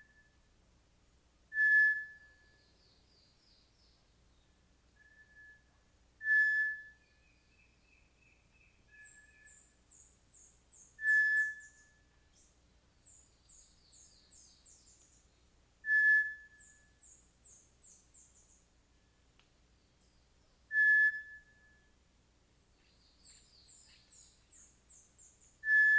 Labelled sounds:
Cinereous Tinamou (Crypturellus cinereus)
- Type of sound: song